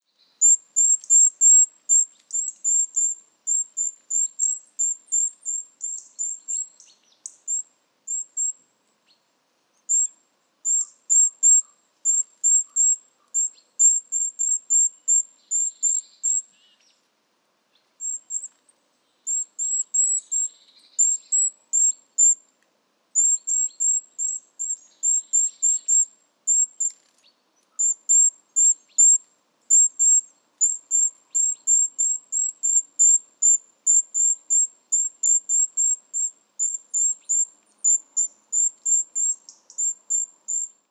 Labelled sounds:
Goldcrest (Regulus regulus)
- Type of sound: call
- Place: Åsmyran, Umeå, Västerbottens län, Sweden
- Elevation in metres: 50
- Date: 2022-07-29 07:00